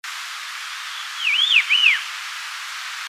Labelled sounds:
Scaly Laughingthrush (Trochalopteron subunicolor)
- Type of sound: call
- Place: Singhalila NP, Darjeeling, India
- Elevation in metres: 3000
- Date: 2009-05-04